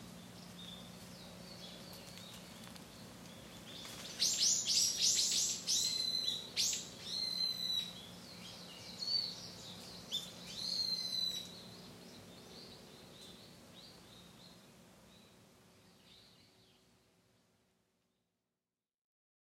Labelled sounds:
Brown-eared Bulbul (Hypsipetes amaurotis)